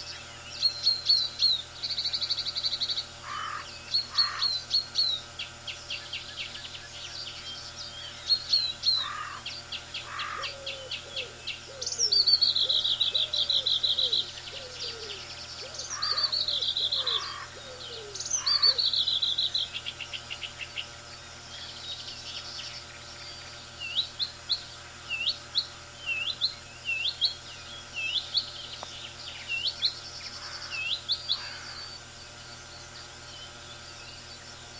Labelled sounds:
Blyth's Reed Warbler (Acrocephalus dumetorum)
- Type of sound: song